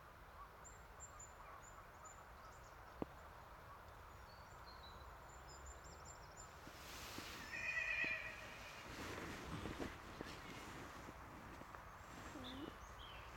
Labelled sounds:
Common Firecrest (Regulus ignicapilla)
- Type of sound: call